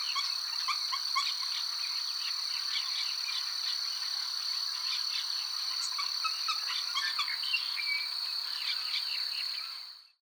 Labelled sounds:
Sora (Porzana carolina)
- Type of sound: call